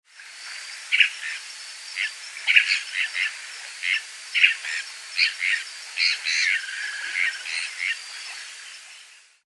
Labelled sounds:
Swainson's Flycatcher (Myiarchus swainsoni)
- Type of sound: song
- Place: Ita Ibate, Corrientes, Argentina
- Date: 1999-11-19